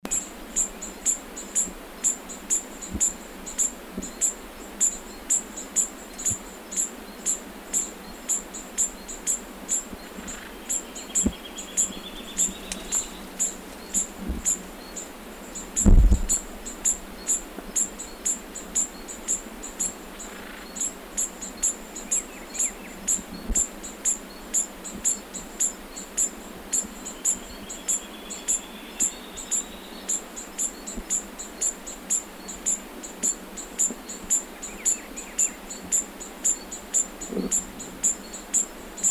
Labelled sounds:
Green-crowned Plovercrest (Stephanoxis lalandi)
- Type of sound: song
- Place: Serra do Mar State Park. Curucutú, Brazil
- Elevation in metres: 800
- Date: 2010-10-10 07:00